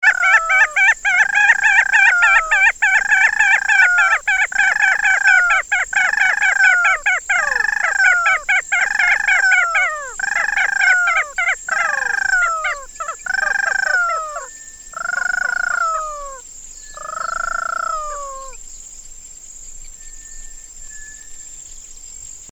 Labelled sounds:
Ash-throated Crake (Mustelirallus albicollis)
- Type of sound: dueto
- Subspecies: albicollis
- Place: Abunã - Transecto 11 - ME, Porto Velho-RO, Rondônia, Brazil
- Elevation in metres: 115
- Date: 2015-11-02 09:20
- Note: perch-height:0m; distance to observer:4m; habitat:Amazônia - Terra Firme; recorder:Sony PCM-M10; microphone:Sennheiser ME-066; volume setting:6.; weather:Nublado